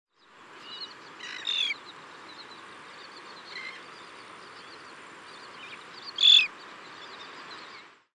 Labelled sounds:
Royal Tern (Thalasseus maximus)
- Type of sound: call
- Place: Chincoteague National Wildlife Refuge, Accomack County, Virginia, United States
- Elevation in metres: 0
- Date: 2017-10-23 12:00